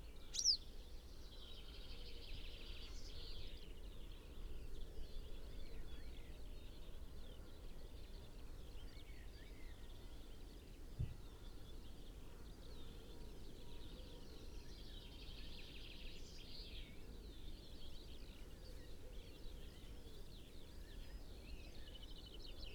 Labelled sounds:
Western Yellow Wagtail (Motacilla flava)